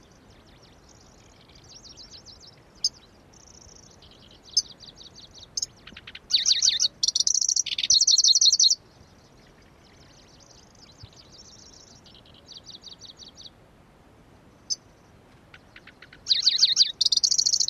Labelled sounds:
Pallas's Grasshopper Warbler (Helopsaltes certhiola)
- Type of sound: song